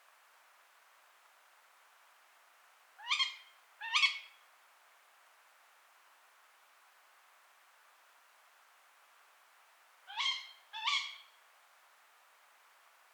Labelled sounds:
Tawny Owl (Strix aluco)